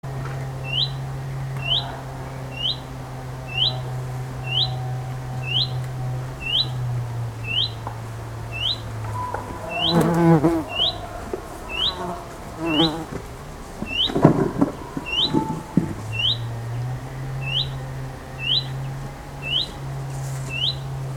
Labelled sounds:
Common Redstart (Phoenicurus phoenicurus)
- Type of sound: call
- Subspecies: phoenicurus
- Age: juvenile
- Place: Viktoriya, gorod Cheboksary, Chuvashia, Russian Federation
- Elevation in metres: 120
- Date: 2019-08-04 09:30